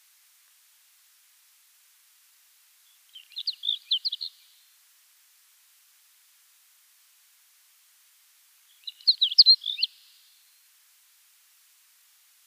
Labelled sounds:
Bell's Sparrow (Artemisiospiza belli)